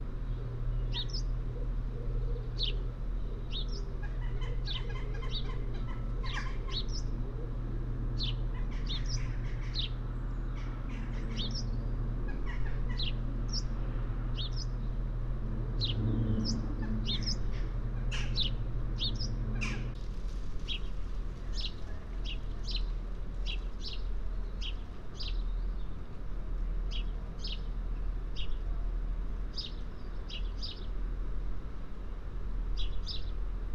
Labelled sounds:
House Sparrow (Passer domesticus)
- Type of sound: call
- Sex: male
- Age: adult
- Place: Copper Lane, Meath, County Meath, Ireland
- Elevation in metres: 90
- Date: 2022-03-02 16:00
- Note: Resident calling male